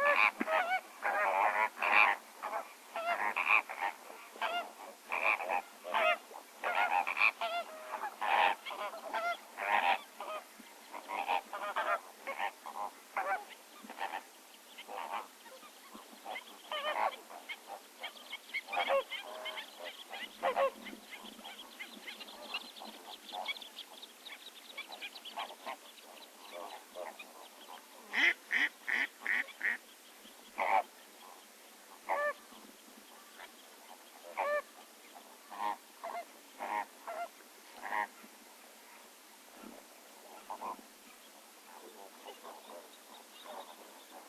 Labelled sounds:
Greater Flamingo (Phoenicopterus roseus)
- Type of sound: call